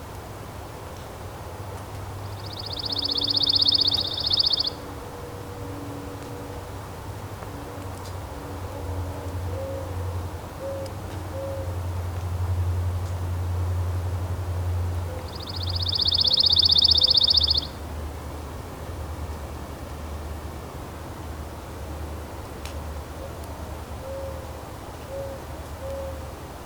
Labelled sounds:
Pine Warbler (Setophaga pinus)
- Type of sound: song